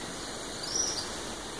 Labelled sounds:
Tropical Kingbird (Tyrannus melancholicus)
- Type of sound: call
- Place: Cristalino Jungle Lodge, MT, Brazil
- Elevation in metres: 260
- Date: 2017-10-13 08:00